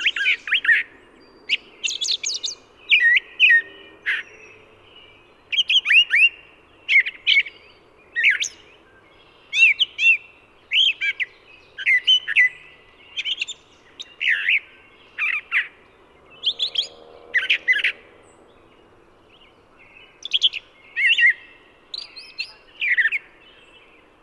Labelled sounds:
Brown Thrasher (Toxostoma rufum)
- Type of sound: song